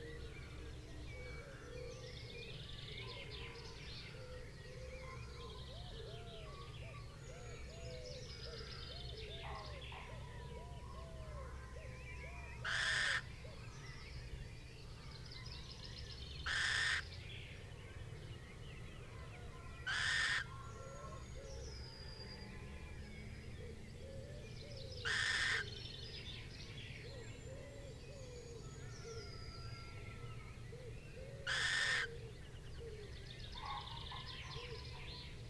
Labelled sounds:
Little Owl (Athene noctua)
- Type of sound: call